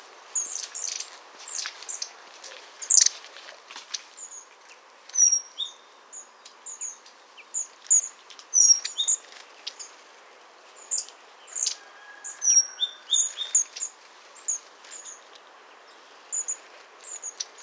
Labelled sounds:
Long-tailed Tit (Aegithalos caudatus)
- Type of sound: flight call
- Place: Gif-sur-Yvette, Essonne, Île-de-France, France
- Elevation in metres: 70
- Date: 2019-12-29 08:00